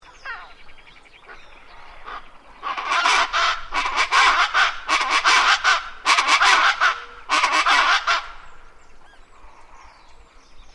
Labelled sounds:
Chaco Chachalaca (Ortalis canicollis)
- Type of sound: song
- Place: Pantanal Wildlife Center, MT, Brazil
- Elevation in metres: 110
- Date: 2011-09-01 06:00
- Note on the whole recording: Habitat is tropical deciduous woodland in dry season